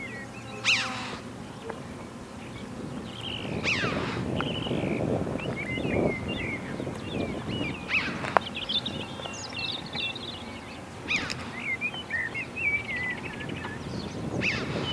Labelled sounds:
Red-billed Chough (Pyrrhocorax pyrrhocorax)
- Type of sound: flight call
- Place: Cork, County Cork, Ireland
- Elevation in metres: 30
- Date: 2017-05-24 15:30
- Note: Calls from two birds as they flew over